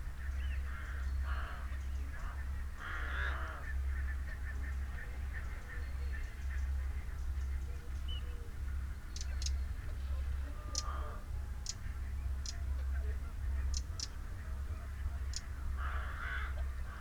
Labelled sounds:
Rook (Corvus frugilegus)